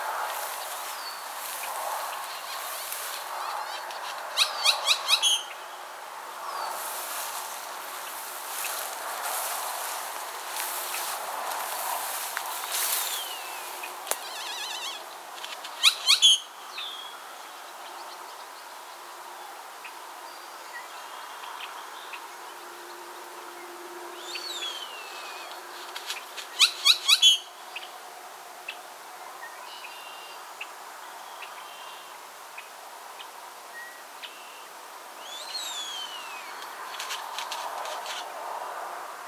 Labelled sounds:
Great-tailed Grackle (Quiscalus mexicanus)
- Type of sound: call, song
- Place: Ford's Pond - Sutherlin, Douglas County, Oregon, United States
- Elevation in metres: 120
- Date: 2018-05-24 20:26
- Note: Bird singing from low willows on shore of pond. 12dB high pass filter at 1000kHz